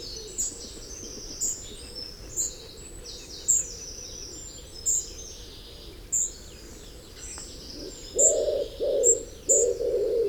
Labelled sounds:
Spotted Flycatcher (Muscicapa striata)